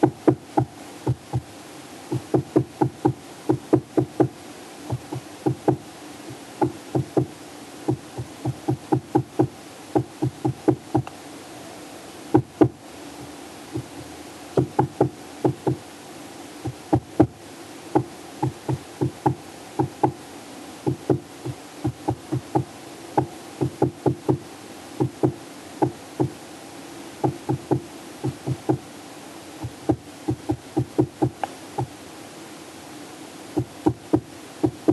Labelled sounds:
Black Woodpecker (Dryocopus martius)
- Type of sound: drumming